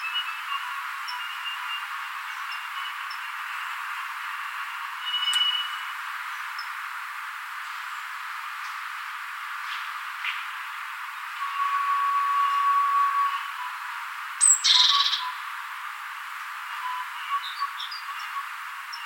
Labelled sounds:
Great Tit (Parus major)
- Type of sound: alarm call